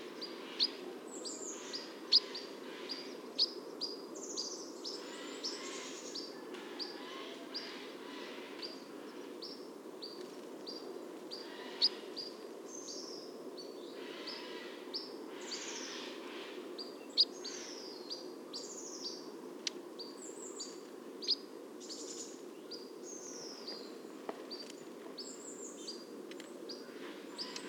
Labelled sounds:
European Pied Flycatcher (Ficedula hypoleuca)
- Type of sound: call